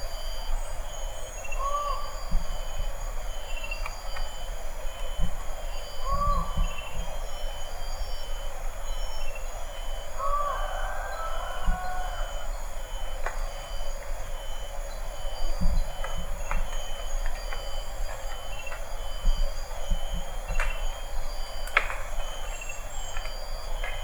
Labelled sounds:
Collared Forest Falcon (Micrastur semitorquatus)
- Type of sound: call